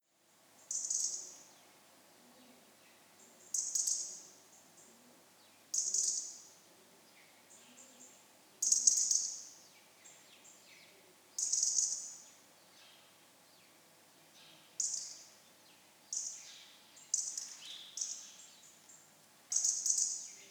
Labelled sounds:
European Robin (Erithacus rubecula)
- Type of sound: call
- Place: Cordes-sur-Ciel, Tarn, Occitanie, France
- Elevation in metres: 280
- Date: 2020-11-10 06:35